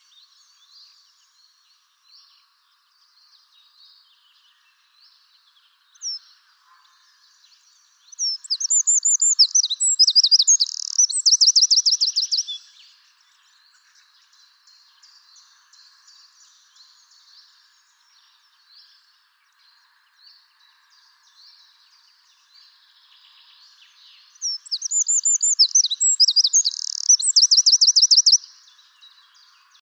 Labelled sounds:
Dunnock (Prunella modularis)
- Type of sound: song